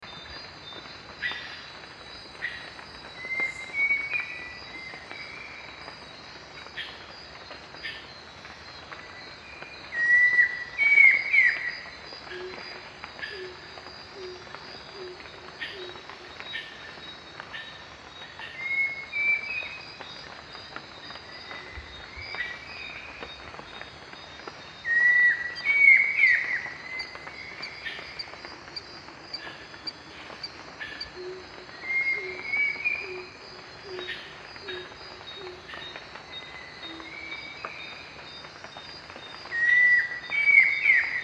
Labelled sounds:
Hook-billed Kingfisher (Melidora macrorrhina)
- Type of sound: song
- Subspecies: jobiensis
- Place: Nimbokrang, Papua, Indonesia
- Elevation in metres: 70
- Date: 2014-07-27 04:26
- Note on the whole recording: Same bird as XC209040